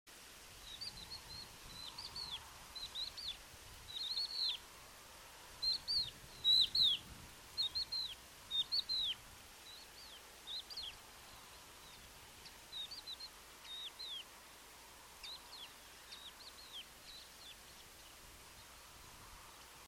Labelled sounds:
Crested Lark (Galerida cristata)
- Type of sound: call, flight call
- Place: arroyo algarbe, hinojos, huelva, andalucía, Spain
- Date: 2015-12-10